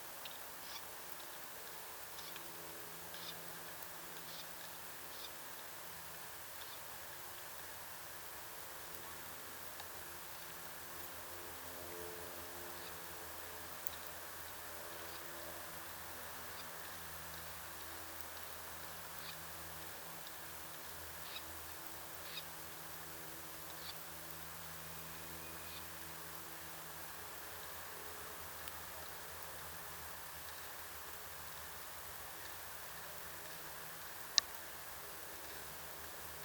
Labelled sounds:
Common Snipe (Gallinago gallinago)
- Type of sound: nocturnal flight call